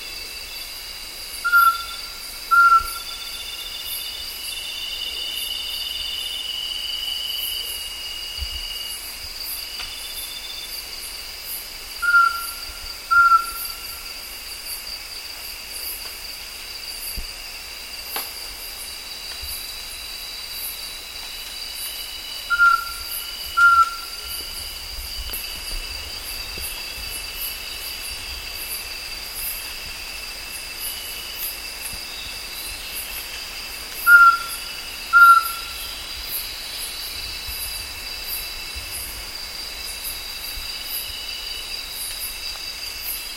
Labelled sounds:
Mountain Scops Owl (Otus spilocephalus)
- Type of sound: call